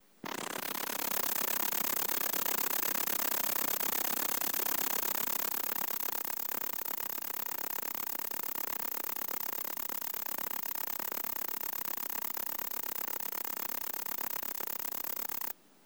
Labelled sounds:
Anelytra tristellata
- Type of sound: calling song
- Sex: male
- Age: adult
- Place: Chiang Mai, between Hot – Mae Cham, 5 km north of Ban Om Khut, Forest Resort, Thailand
- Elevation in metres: 900
- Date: 2002-06-05 23:00
- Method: studio recording